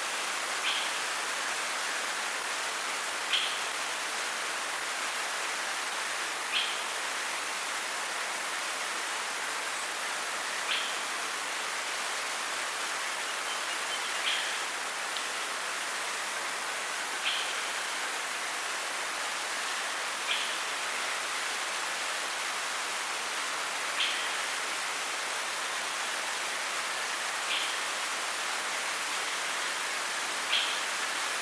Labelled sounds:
African Goshawk (Accipiter tachiro)
- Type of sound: flight call